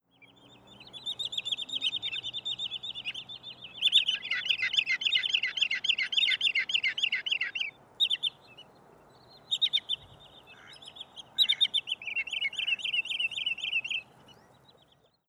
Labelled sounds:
Wood Sandpiper (Tringa glareola)
- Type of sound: song
- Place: Umeå stad, Västerbottens län, Sweden
- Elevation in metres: 10
- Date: 2021-05-12 20:00